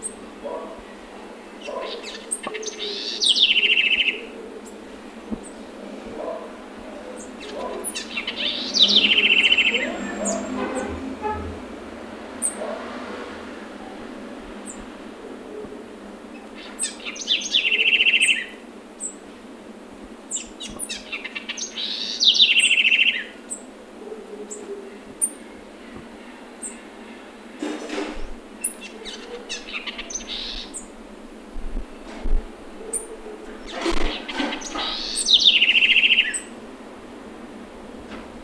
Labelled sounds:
House Wren (Troglodytes aedon)